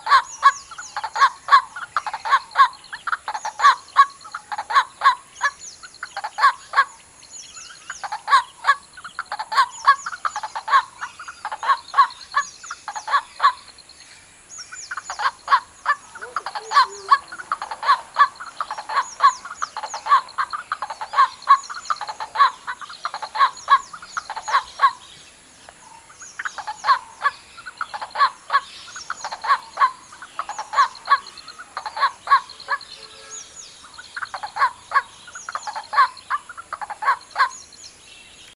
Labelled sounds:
White-breasted Waterhen (Amaurornis phoenicurus)
- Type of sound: song